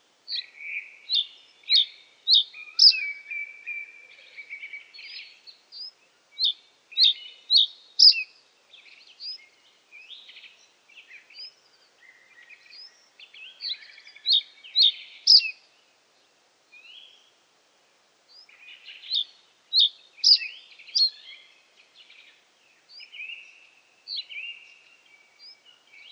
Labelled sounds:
Common Reed Bunting (Emberiza schoeniclus)
- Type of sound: song